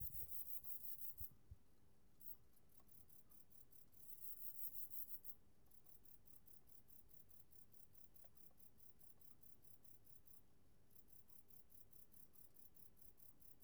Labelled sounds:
Bicolorana bicolor
- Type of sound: calling song
- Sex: male
- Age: adult
- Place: Lyulin Mt., Vladaya gorge, E of Kurlezh settlement, Bulgaria
- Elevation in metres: 800
- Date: 2009-07-20
- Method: studio recording